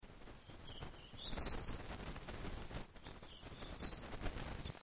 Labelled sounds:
Golden-crowned Warbler (Basileuterus culicivorus)
- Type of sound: call
- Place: Volcan Lakes, Chiriqui province, Panama
- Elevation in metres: 1300
- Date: 2010-08-28 9:00